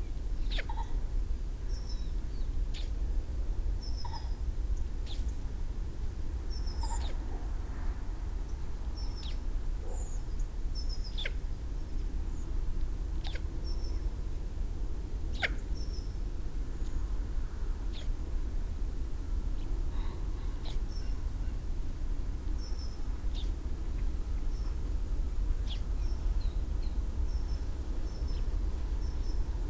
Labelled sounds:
Common Pheasant (Phasianus colchicus)
- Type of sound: call